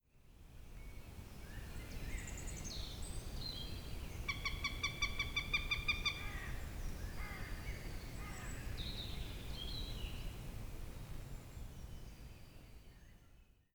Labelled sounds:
Northern Goshawk (Accipiter gentilis)
- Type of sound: call, chattering call
- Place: Naturpark Stromberg-Heuchelberg, Baden-Württemberg, Germany
- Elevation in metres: 400
- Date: 2020-03-18 16:24
- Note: Calls probably directed at a flying Carrion Crow. Unattended recording from frequently used forest track in mixed forest. High-pass filter 75 Hz 48 dB. Equipment: Olympus LS11. Extract of XC546017. Not exact location due to conservation